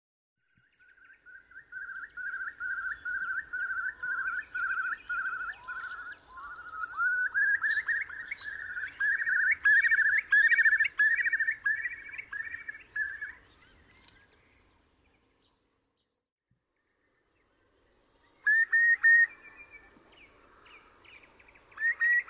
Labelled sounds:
Eurasian Curlew (Numenius arquata)
- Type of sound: call, flight call, song
- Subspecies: arquata
- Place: Starby, Skåne County, Sweden
- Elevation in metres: 10
- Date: 2014-05-20 22:00
- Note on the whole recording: Several birds in song, then single bird calling while flying overhead and finally returning (0:54) while chasing a Common Buzzard Buteo buteo